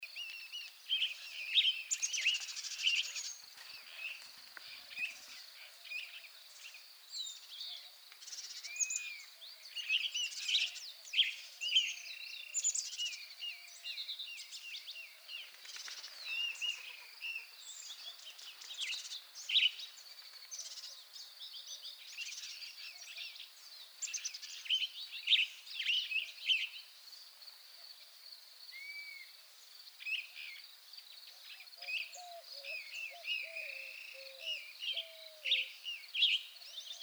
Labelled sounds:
Dusky-capped Flycatcher (Myiarchus tuberculifer)
- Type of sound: call
- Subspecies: olivascens
- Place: Portal, Arizona, United States
- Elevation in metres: 1400
- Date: 2012-06-22 06:32
- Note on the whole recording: interaction calls, involving multiple birds; 4th recording of these birds on this date